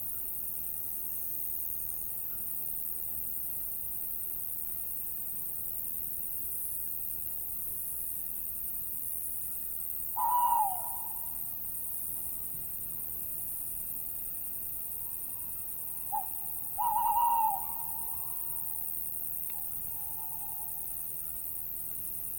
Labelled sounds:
Tawny Owl (Strix aluco)
- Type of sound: song